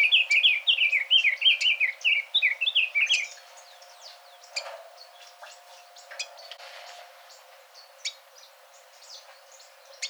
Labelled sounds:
Diademed Tanager (Stephanophorus diadematus)
- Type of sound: song